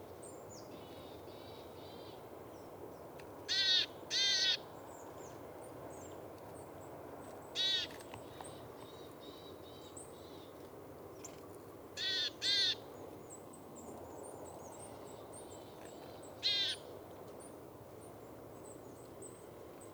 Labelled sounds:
Willow Tit (Poecile montanus)
- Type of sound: song